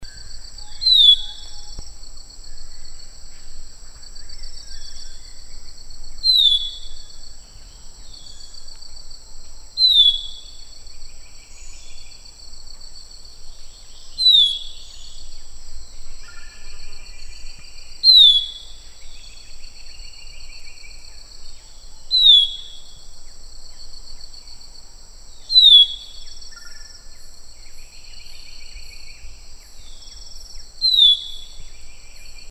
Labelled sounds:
Malayan Black-capped Babbler (Pellorneum nigrocapitatum)
- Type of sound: call
- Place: Ulu Mudah, Kedah (nr Earth Lodge), Malaysia
- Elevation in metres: 120
- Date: 2011-11-14 10:05